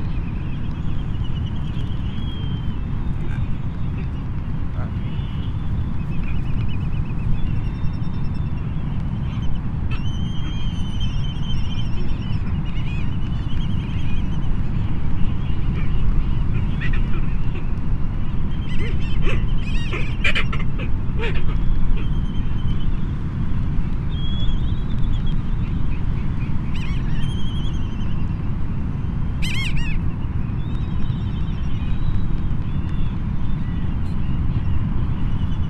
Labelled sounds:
Red-tailed Tropicbird (Phaethon rubricauda)
- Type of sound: call